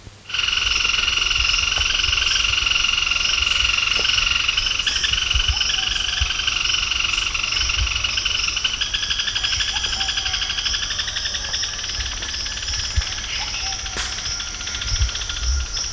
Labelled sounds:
Plain-brown Woodcreeper (Dendrocincla fuliginosa)
- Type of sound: song
- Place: Cocha Cashu Biological Station, Manu National Park, Peru
- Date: 2001-09-11
- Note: one burst of song. Habitat: Evergreen lowland forest, Flood plain forest. Ref: CC7A258